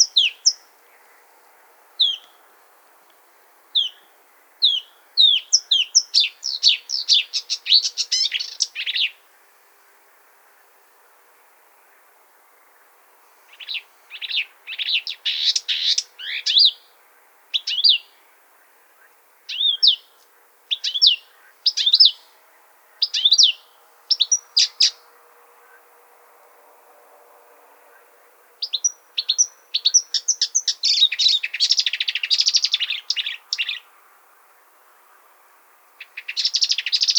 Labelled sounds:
Marsh Warbler (Acrocephalus palustris)